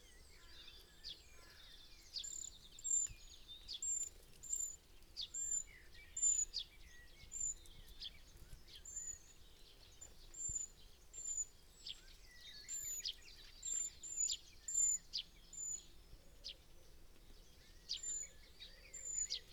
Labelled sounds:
Eurasian Treecreeper (Certhia familiaris)
- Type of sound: call